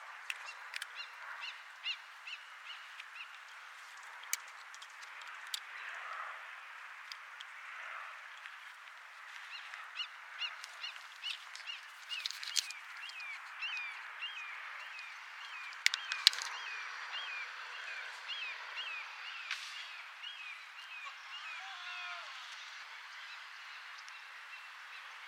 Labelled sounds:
Red-shouldered Hawk (Buteo lineatus)
- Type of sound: flight call